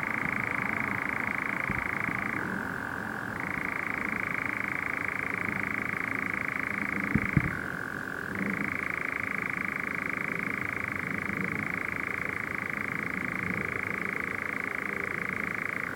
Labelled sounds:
European Nightjar (Caprimulgus europaeus)